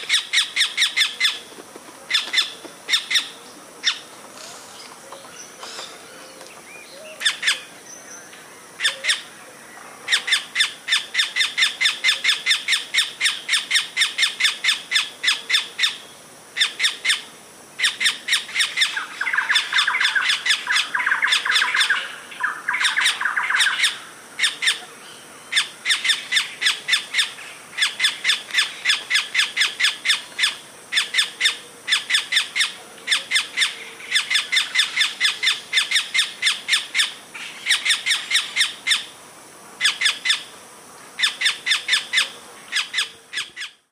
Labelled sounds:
White-fronted Woodpecker (Melanerpes cactorum)
- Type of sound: call
- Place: Pousada Piuval, Transpantaneira km 12, MT, Brazil
- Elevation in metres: 120
- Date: 2014-09-17 06:30